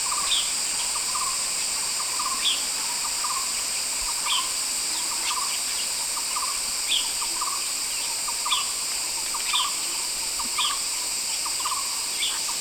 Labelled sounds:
Blue-winged Minla (Actinodura cyanouroptera)
- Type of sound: call
- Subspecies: sordidior
- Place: Hulu Selangor District (near Kuala Kubu Bharu), Selangor, Malaysia
- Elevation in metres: 1100
- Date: 2019-08-04 10:00
- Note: recording of calling adult/s in tree canopy, in close company of begging juveniles, slightly edited for clarity